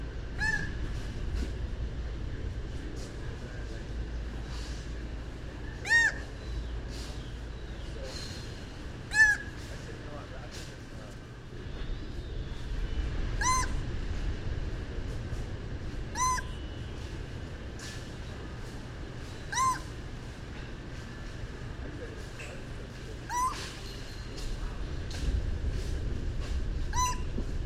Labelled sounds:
Sinaloa Crow (Corvus sinaloae)
- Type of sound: call
- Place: end of main street San Pancho Nayarit Mexico, Mexico
- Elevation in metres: 10
- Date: 2017-02-05 08:30